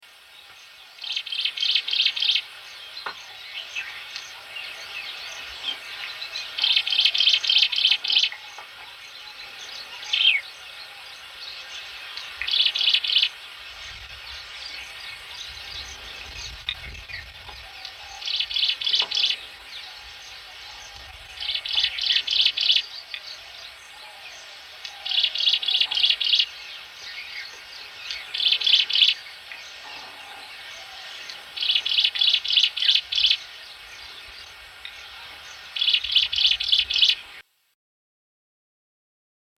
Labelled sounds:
Jungle Prinia (Prinia sylvatica)
- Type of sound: song
- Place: Uda Walawe, Sri Lanka